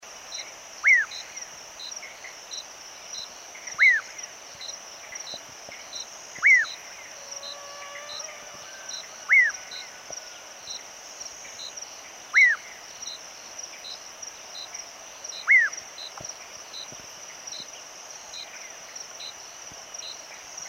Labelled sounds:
Pygmy Nightjar (Nyctipolus hirundinaceus)
- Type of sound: song
- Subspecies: cearae
- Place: Milagres, State of Ceará, Brazil
- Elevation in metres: 400
- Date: 2008-04-25 04:47